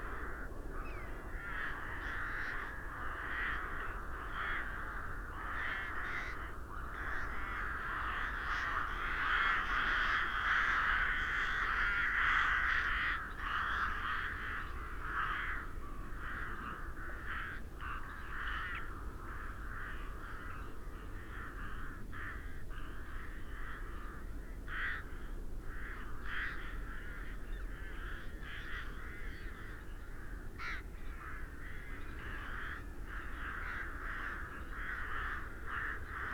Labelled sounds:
Rook (Corvus frugilegus)